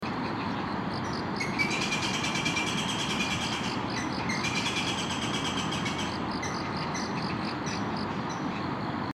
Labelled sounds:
Grey-headed Woodpecker (Picus canus)
- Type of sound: alarm call, call
- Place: Olympic Forest Park, Beijing, China
- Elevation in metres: 40
- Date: 2022-08-30 06:30
- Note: sony A10 + omni mics